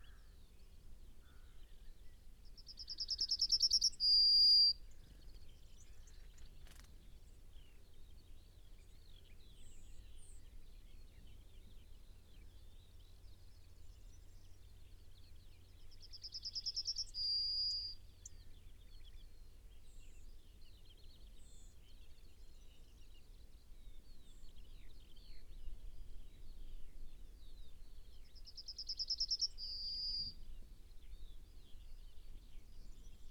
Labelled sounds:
Yellowhammer (Emberiza citrinella)
- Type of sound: song
- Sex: male
- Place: Ryedale District (near Helperthorpe), North Yorkshire, England, United Kingdom
- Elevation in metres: 80
- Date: 2015-05-24 07:35